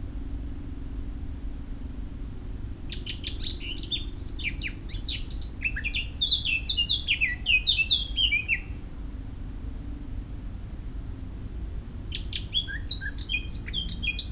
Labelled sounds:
Eurasian Blackcap (Sylvia atricapilla)
- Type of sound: song